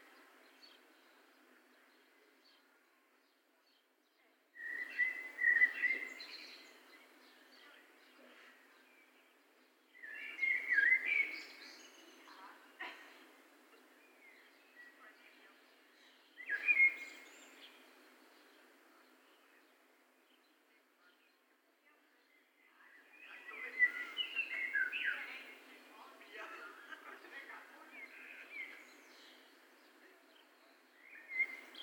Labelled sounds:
Common Blackbird (Turdus merula)